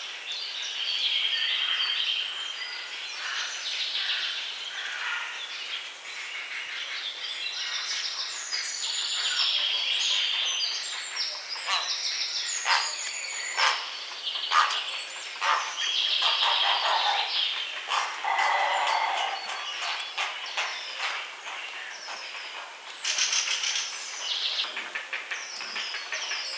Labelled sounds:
Grey Heron (Ardea cinerea)